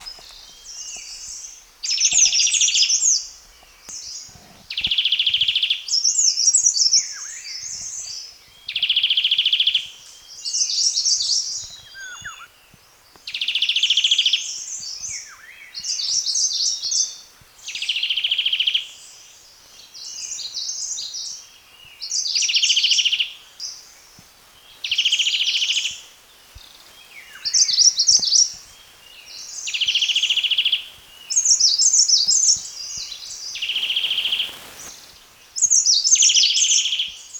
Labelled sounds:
Chestnut-vented Nuthatch (Sitta nagaensis)
- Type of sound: call, song
- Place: Doi Lang West Slope, Doi Pha Hom Pok National Park, Fang, Chiang Mai, Thailand
- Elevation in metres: 1700
- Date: 2022-02-24 09:30